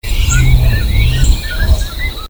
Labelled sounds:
Greater Rhea (Rhea americana)
- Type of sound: song
- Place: Uberaba, Minas Gerais, Brazil
- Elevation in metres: 950
- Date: 2016-04-23 07:14